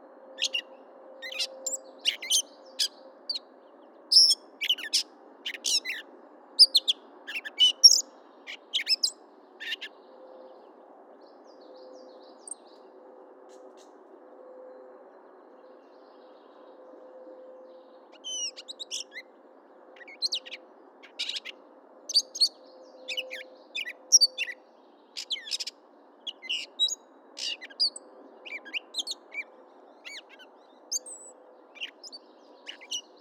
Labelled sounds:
Grey Catbird (Dumetella carolinensis)